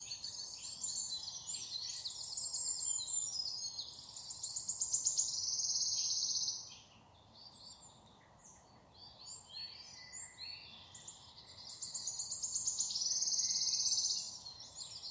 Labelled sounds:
Wood Warbler (Phylloscopus sibilatrix)
- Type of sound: song
- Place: Stockholm, Stockholm Municipality, Stockholms län, Sweden
- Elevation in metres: 40
- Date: 2022-06-11 06:00